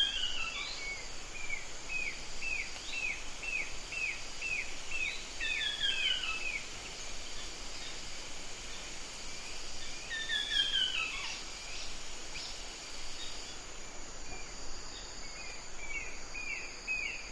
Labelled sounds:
Ihering's Antwren (Myrmotherula iheringi)
- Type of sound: song